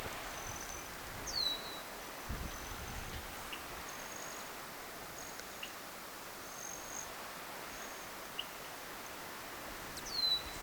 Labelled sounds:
Broad-tailed Hummingbird (Selasphorus platycercus)
- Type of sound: wing trill
- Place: Sage Creek campground, Pryor Mountains, Carbon County, Montana, United States
- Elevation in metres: 1700
- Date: 2017-05-19 10:53